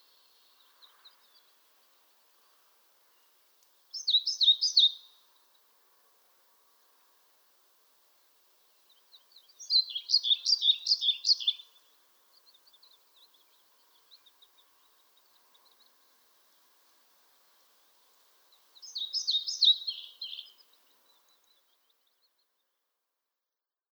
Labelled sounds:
European Pied Flycatcher (Ficedula hypoleuca)
- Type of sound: song